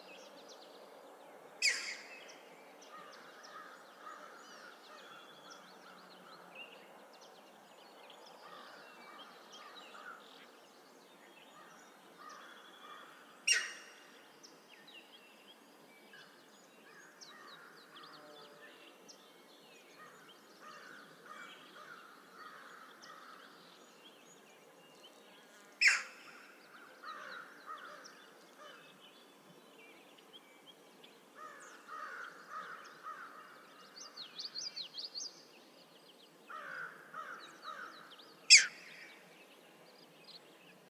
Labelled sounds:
Green Heron (Butorides virescens)
- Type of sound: call